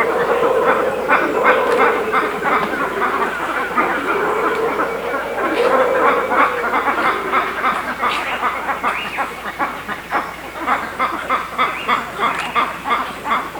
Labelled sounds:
Boat-billed Heron (Cochlearius cochlearius)
- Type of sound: call